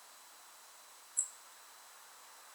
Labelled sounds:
Song Thrush (Turdus philomelos)
- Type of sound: nocturnal flight call
- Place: Hov, Uppsala, Uppsala län, Sweden
- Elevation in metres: 30
- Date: 2021-09-29 03:52